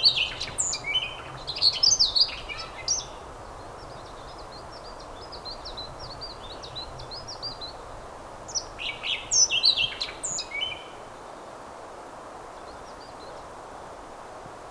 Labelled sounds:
Siberian Rubythroat (Calliope calliope)
- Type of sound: song